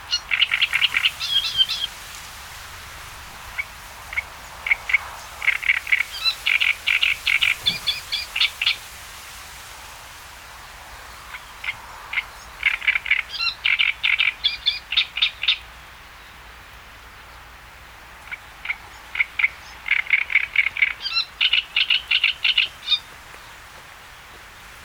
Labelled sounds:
Great Reed Warbler (Acrocephalus arundinaceus)
- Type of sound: song
- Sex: male
- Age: adult
- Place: Le Sambuc (near Arles), Bouches-du-Rhône, Provence-Alpes-Côte d'Azur, France
- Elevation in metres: 0
- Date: 2022-05-26 14:00